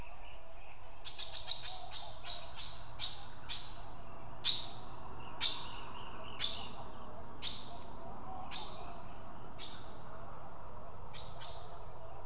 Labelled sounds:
Red-winged Parrot (Aprosmictus erythropterus)
- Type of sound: call, flight call
- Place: Mardugal, Kakadu, West Arnhem Shire, Northern Territory, Australia
- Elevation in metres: 20
- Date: 2018-05-10 6:50